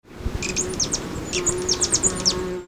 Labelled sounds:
Tyrian Metaltail (Metallura tyrianthina)
- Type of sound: call, chase calls
- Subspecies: tyrianthina
- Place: Carchi: Cerro Mongus, Ecuador
- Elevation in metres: 3300
- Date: 1992-03-14